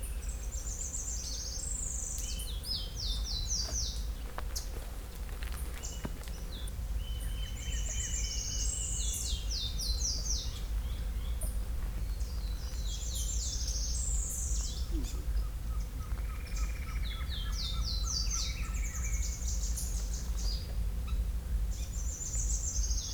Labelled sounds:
Tropical Parula (Setophaga pitiayumi)
- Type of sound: song
- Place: Hidrolândia, Mata do bacuri - Goiás, Brazil
- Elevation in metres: 750
- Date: 2023-06-18 8:24